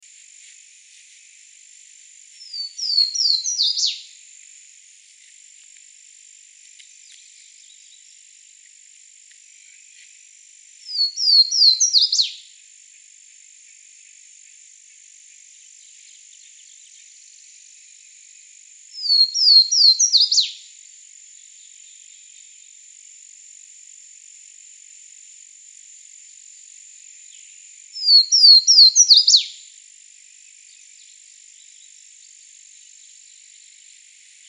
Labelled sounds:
Swainson's Warbler (Limnothlypis swainsonii)
- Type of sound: song
- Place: Jasper, Jasper County, Texas, United States
- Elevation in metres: 40
- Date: 2018-04-30 10:25
- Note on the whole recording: In young 12 foot pines, close to more mature hardwoods. 2000 Hz high pass filter and volume maximized